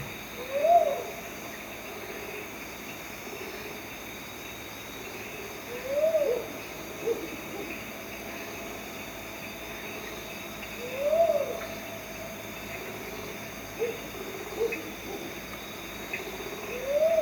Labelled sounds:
African Wood Owl (Strix woodfordii)
- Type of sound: duet, song
- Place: Family Cottage, Bagamoyo, Pwani Region, Tanzania
- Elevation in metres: 10
- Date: 2018-12-13 22:00